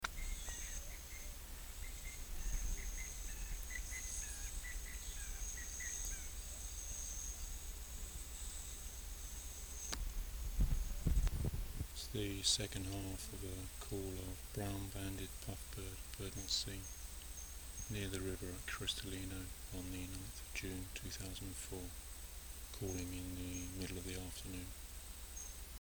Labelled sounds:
Brown-banded Puffbird (Notharchus ordii)
- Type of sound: song
- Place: Cristalino Jungle Lodge, MT, Brazil
- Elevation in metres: 240
- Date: 2004-06-09
- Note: Previously published on AVoCet as AV10141. Certainty: 100%. ID determined by: not seen. GPS: Google Earth. second half